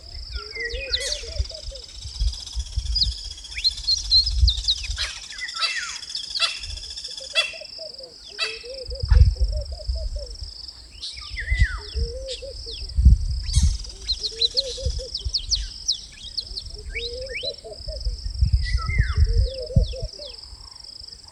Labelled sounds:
Eurasian Golden Oriole (Oriolus oriolus)
- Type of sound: song
- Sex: male
- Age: adult
- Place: Kruger Park (near Kruger National Park), Mopani District Municipality, Limpopo, South Africa
- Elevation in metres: 220
- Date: 2024-02-07 06:40